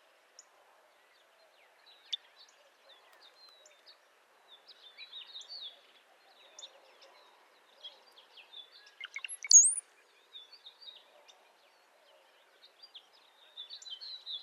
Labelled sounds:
Brown-headed Cowbird (Molothrus ater)